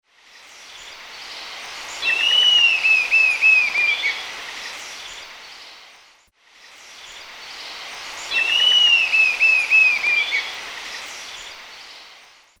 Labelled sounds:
Sooty-crowned Flycatcher (Myiarchus phaeocephalus)
- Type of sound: dawn song
- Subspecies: phaeocephalus
- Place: Loja: 'Reserva Jorupe' ca. 4 km E Macará, Ecuador
- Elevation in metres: 600
- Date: 1997-11-15